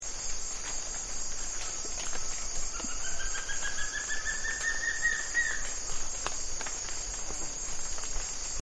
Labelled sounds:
Greyish Mourner (Rhytipterna simplex)
- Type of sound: song
- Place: Manu Learning Center, Madre de Dios, Peru
- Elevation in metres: 500
- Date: 2011-07-13 07:49
- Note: Natural vocalization. Habitat is advanced secondary forest